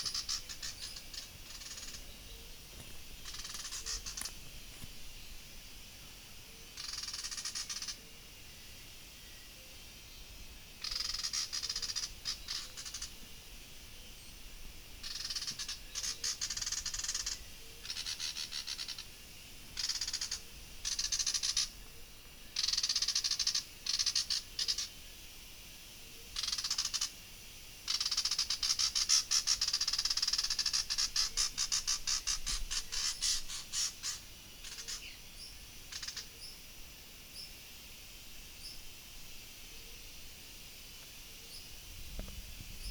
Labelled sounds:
Bay Wren (Cantorchilus nigricapillus)
- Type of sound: call